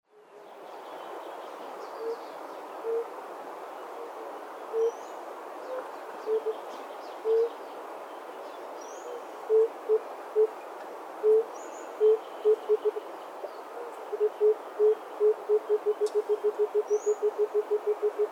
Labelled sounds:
Tambourine Dove (Turtur tympanistria)
- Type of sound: song
- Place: Mgahinga National Park, Kisoro, Uganda
- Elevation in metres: 2400
- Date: 2015-02-24 07:16
- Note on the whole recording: Two individuals vocalizing. Habitat: primary montane forest